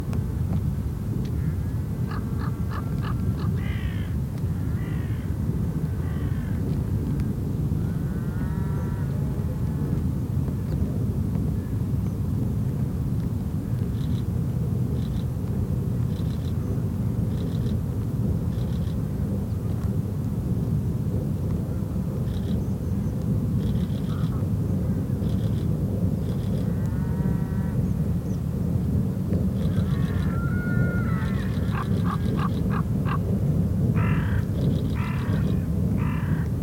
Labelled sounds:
Northern Raven (Corvus corax)
- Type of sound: flight call
- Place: Arrondissement Antwerpen (near Kalmthout), Antwerp, Flanders, Belgium
- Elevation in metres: 20
- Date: 2022-09-14 10:00